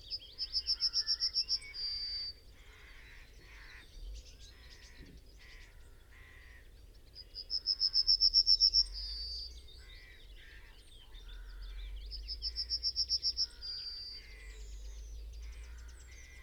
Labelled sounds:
Yellowhammer (Emberiza citrinella)
- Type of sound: song